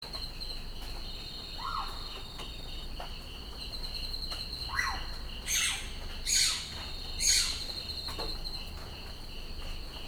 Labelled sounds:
Asian Barred Owlet (Glaucidium cuculoides)
- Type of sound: call, song
- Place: Tambon Mae Win, Amphoe Mae Wang, Chang Wat Chiang Mai, Thailand
- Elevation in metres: 550
- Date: 2018-11-01 05:30